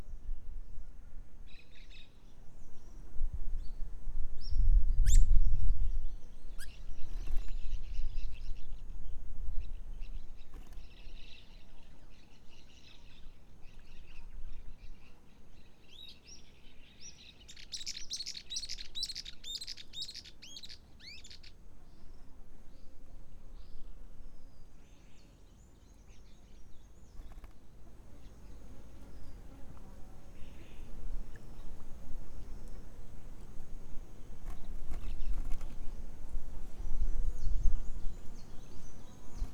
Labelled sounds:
Drab Water Tyrant (Ochthornis littoralis)
- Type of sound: song
- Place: Isla Portenta, Rio Beni, Beni, BO, Bolivia
- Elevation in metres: 150
- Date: 2005-10-23 09:00
- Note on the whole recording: track T252. Habitat: Island. Weather: Hot, humid, sunny. Perch height: 2m. Distance to observer: 10m. Id-ed by: Sight. Sex of main vocalizer: ?. Number vocalizing: 1